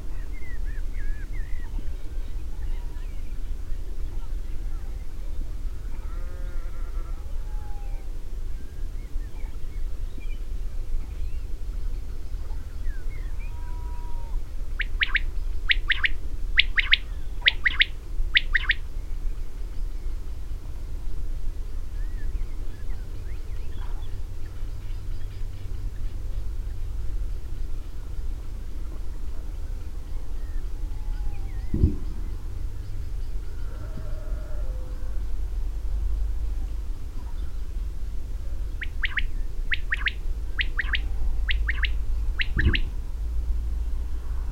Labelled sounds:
Common Quail (Coturnix coturnix)
- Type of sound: call